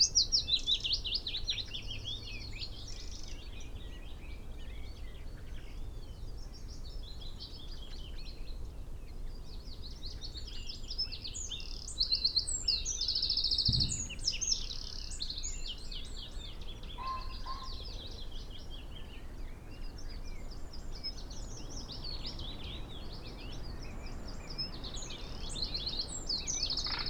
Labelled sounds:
Willow Warbler (Phylloscopus trochilus)
- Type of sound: song